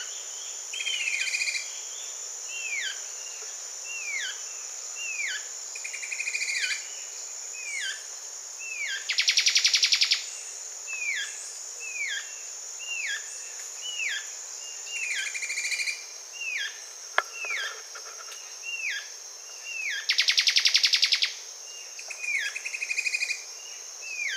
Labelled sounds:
Bluish-slate Antshrike (Thamnomanes schistogynus)
- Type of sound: call